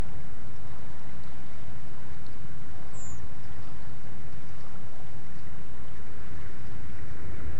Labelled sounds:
Redwing (Turdus iliacus)
- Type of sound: nocturnal flight call
- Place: Carne, Wexford, County Wexford, Ireland
- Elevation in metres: 0
- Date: 2022-12-30 00:00